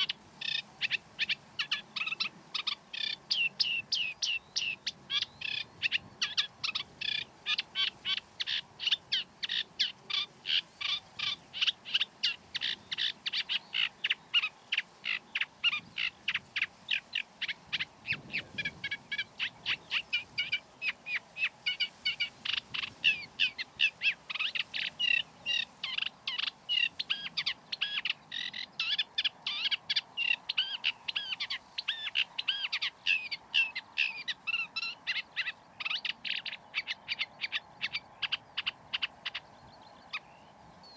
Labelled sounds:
Eurasian Reed Warbler (Acrocephalus scirpaceus)
- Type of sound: song